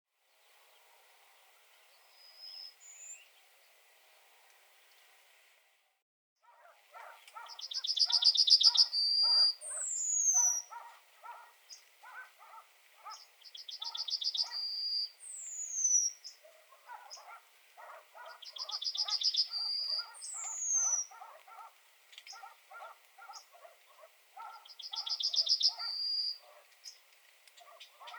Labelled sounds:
Yellowhammer (Emberiza citrinella)
- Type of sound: song
- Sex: male
- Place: Gmina Strzegowo (near Budy Sułkowskie), mławski, mazowieckie, Poland
- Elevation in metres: 140
- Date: 2016-07-29 08:00
- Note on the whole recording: Same bird XC328648